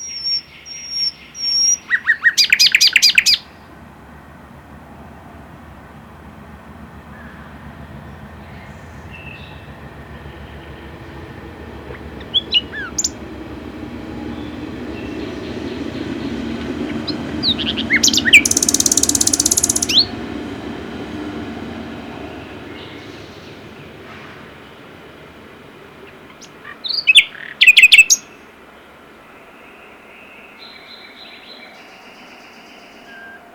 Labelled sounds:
Common Nightingale (Luscinia megarhynchos)
- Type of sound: song